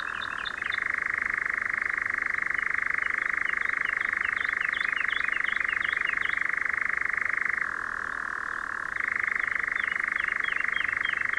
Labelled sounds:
European Nightjar (Caprimulgus europaeus)
- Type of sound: song